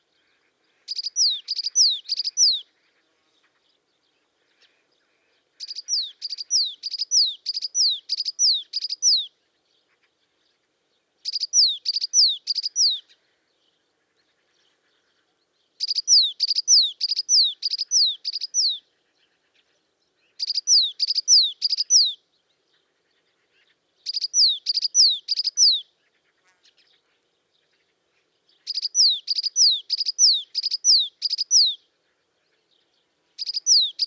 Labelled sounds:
Azure Tit (Cyanistes cyanus)
- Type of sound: song